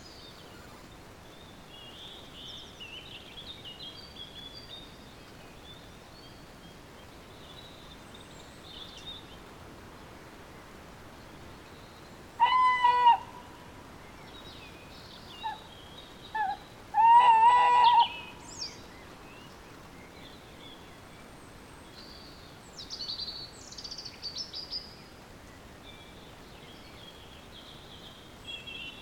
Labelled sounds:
Tawny Owl (Strix aluco)
- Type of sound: song